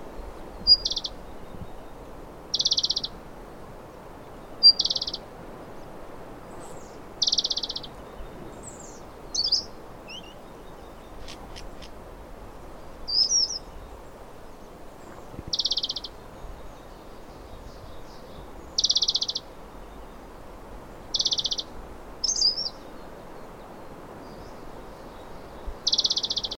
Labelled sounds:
Ultramarine Flycatcher (Ficedula superciliaris)
- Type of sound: song